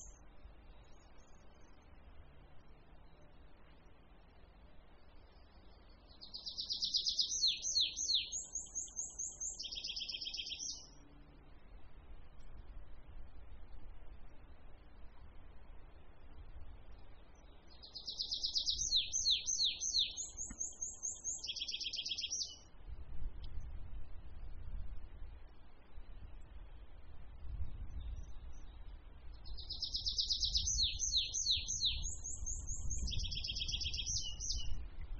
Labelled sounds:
Tree Pipit (Anthus trivialis)
- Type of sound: song